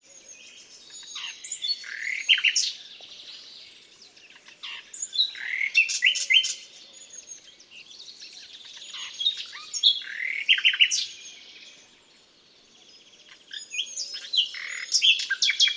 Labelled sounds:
Common Nightingale (Luscinia megarhynchos)
- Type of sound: song
- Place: PN de Monfrague, Extremadura, Spain
- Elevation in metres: 280
- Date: 2013-04-04 07:59